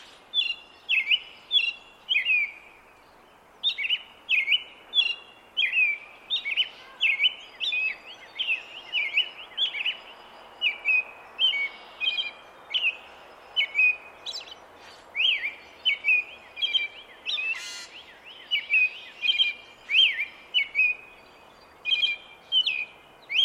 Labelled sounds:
American Robin (Turdus migratorius)
- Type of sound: song
- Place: Baie-D'Urfe, Montreal, Quebec, Canada
- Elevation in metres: 30
- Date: 2014-04-07 18:27
- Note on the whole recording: Modifications:HPF1000